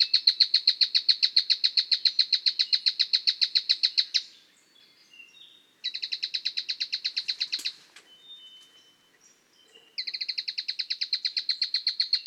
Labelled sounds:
Silvery-fronted Tapaculo (Scytalopus argentifrons)
- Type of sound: song